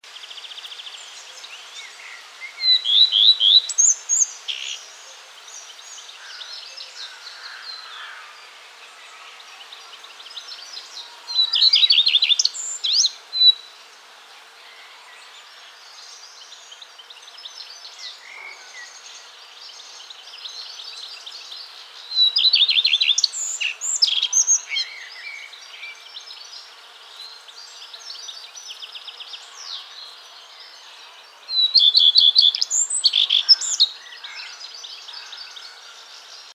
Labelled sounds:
Common Redstart (Phoenicurus phoenicurus)
- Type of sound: song
- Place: D, Berlin, Spandau, Haselhorst, Krienicke Park, Germany
- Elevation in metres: 30
- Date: 2019-05-25 10:19